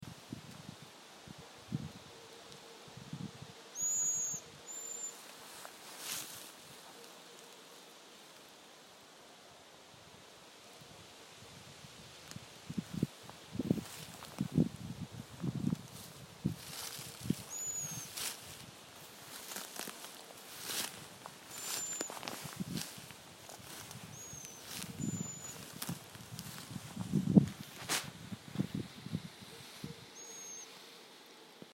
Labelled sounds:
Eurasian Pygmy Owl (Glaucidium passerinum)
- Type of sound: begging call
- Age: juvenile
- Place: Kråken, Nordmaling Municipality, Västerbottens län, Sweden
- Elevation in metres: 0
- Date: 2018-06-25 22:40